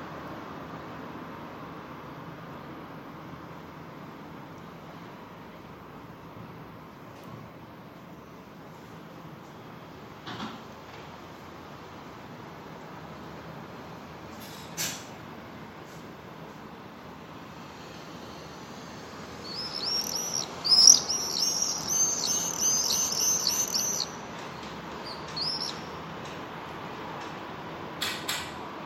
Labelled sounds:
Common Swift (Apus apus)
- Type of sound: duet